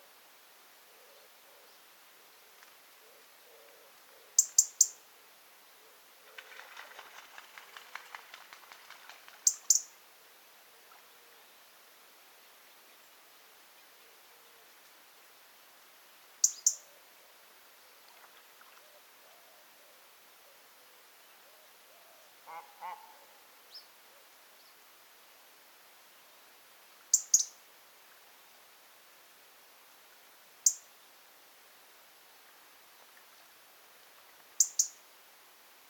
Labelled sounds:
European Robin (Erithacus rubecula)
- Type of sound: call